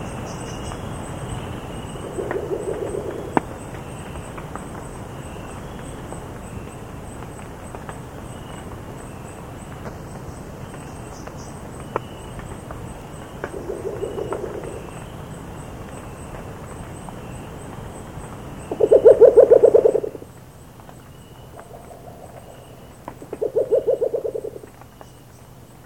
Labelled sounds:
Band-bellied Owl (Pulsatrix melanota)
- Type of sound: song